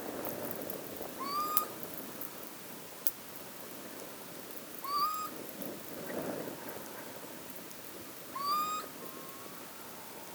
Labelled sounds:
Little Owl (Athene noctua)